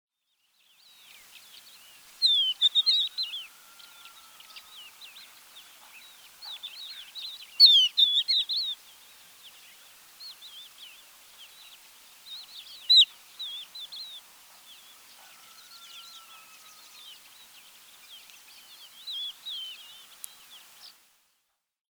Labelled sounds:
Maghreb Lark (Galerida macrorhyncha)
- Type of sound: call
- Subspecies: macrorhyncha
- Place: Barrage al Mansour, Ouarzazate, Morocco
- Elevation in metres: 1100
- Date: 2014-03-09 8:30